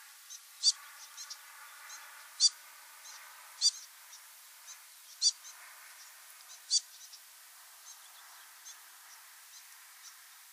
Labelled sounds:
Common Whitethroat (Curruca communis)
- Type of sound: begging call
- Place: Castricum, Castricum, Noord-Holland, Netherlands
- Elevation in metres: 10
- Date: 2018-06-15 10:50